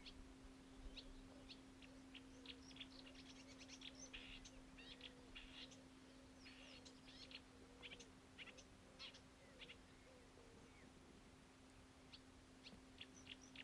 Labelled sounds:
Marsh Warbler (Acrocephalus palustris)
- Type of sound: song